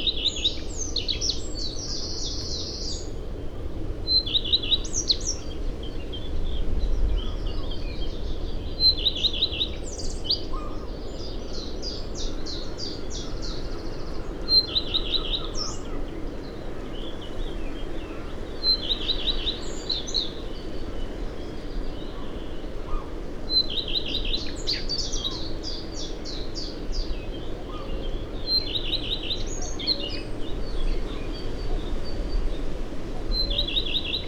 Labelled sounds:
Common Redstart (Phoenicurus phoenicurus)
- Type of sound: song